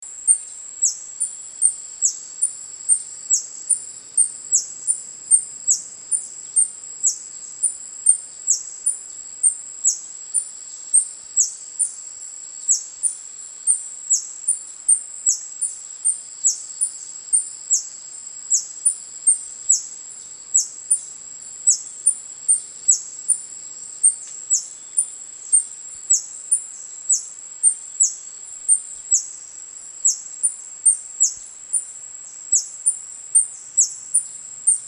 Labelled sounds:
Tooth-billed Hummingbird (Androdon aequatorialis)
- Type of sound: song
- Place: Ensenada de Utría National Park-Trail across peninsula, Colombia
- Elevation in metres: 60
- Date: 2013-06-13 09:14
- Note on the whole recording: One bird at what I believe was a lek, since there was another one singing nearby. Link to photo of the same bird in this recording